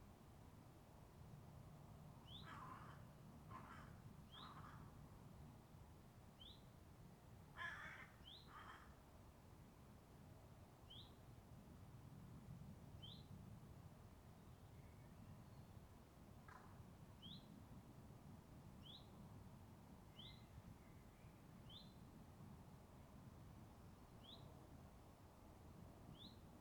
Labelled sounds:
Carrion Crow (Corvus corone)
- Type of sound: call